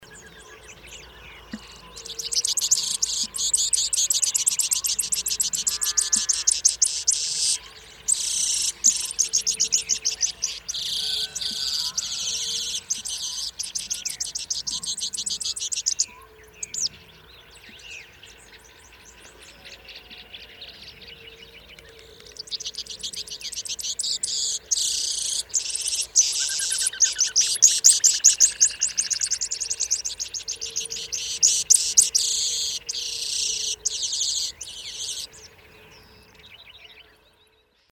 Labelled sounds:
Grassland Yellow Finch (Sicalis luteola)
- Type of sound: song
- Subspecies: luteiventris
- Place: Barra do Quaraí, Brazil
- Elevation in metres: 50
- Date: 2004-08-26 07:55
- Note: Fazenda Santo ångelo. Espinilho parkland. Male